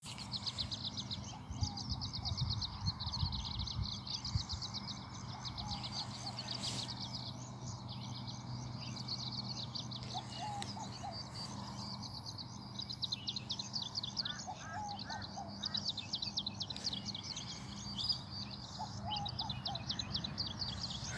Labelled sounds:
Horsfield's Bush Lark (Mirafra javanica)
- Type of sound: song
- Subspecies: soderbergi
- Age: adult
- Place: Berrimah, City of Darwin, Northern Territory, Australia
- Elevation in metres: 40
- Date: 2023-04-02 07:24
- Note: flight song